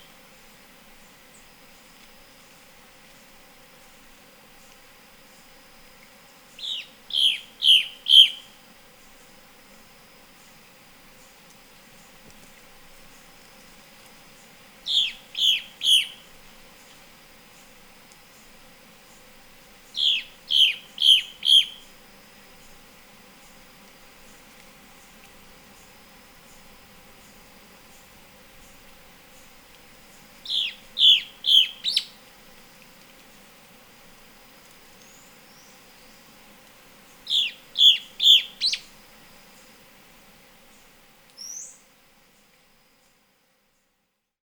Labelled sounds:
Black-billed Scythebill (Campylorhamphus falcularius)
- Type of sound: canto